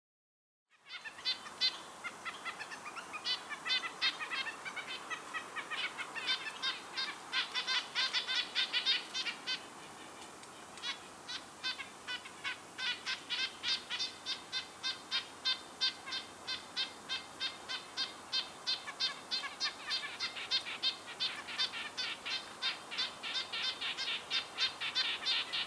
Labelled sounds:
Red-breasted Nuthatch (Sitta canadensis)
- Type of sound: call
- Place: Poplar Lake Campground area, near Gunflint Trail (near Grand Marais), Cook County, Minnesota, United States
- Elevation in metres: 600
- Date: 2014-10-27 14:42